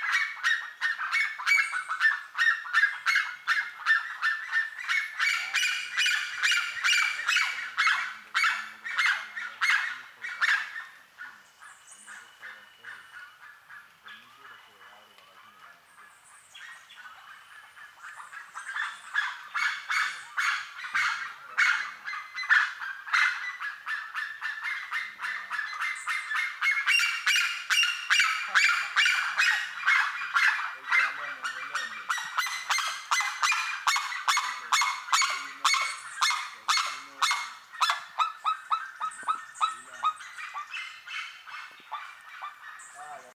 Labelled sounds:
Band-tailed Guan (Penelope argyrotis)
- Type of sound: call